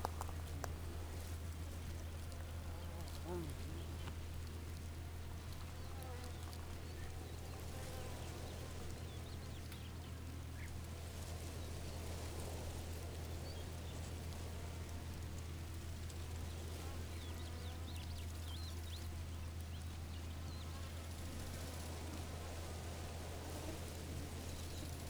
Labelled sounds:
Aegean Match Grasshopper (Ochrilidia pruinosa)
- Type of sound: calling song